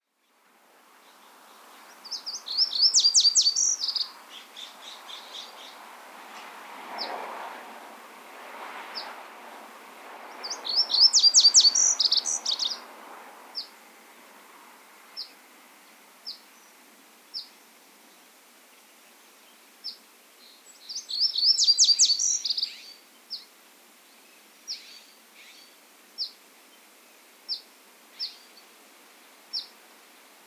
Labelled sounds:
Lazuli Bunting (Passerina amoena)
- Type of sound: song
- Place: Harmony Headlands State Park, Cayucos, San Luis Obispo County, California, United States
- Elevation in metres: 40
- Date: 2020-06-21 18:38